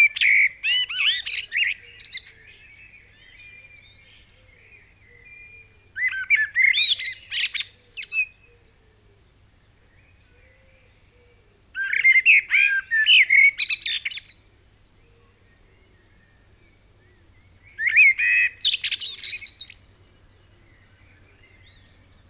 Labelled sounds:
Common Blackbird (Turdus merula)